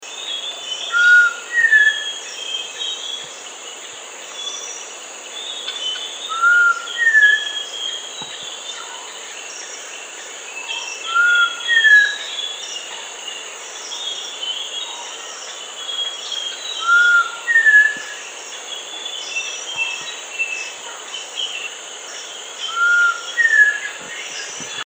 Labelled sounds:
White-tailed Alethe (Alethe diademata)
- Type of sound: song
- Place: Ankasa NR, Ghana
- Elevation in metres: 100
- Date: 2016-04-09